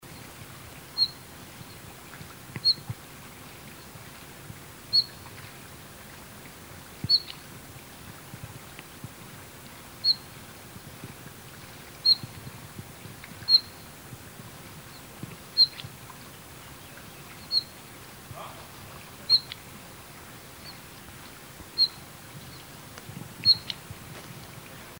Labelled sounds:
Bluethroat (Luscinia svecica)
- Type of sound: call, calls by pair, male whistle
- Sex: male
- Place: Pallastunturi, Finland
- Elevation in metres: 500
- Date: 1982-07-03
- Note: Ref. tape A 524-565